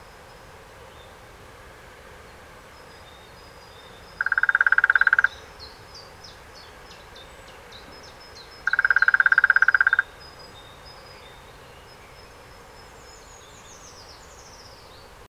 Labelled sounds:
Lesser Spotted Woodpecker (Dryobates minor)
- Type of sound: drumming